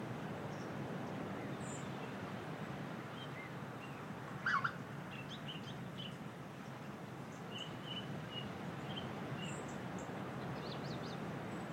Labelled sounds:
Greater White-fronted Goose (Anser albifrons)
- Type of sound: flight call
- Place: Ballymoney, Wexford, County Wexford, Ireland
- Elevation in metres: 40
- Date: 2022-11-29 08:30
- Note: Two individuals migrating south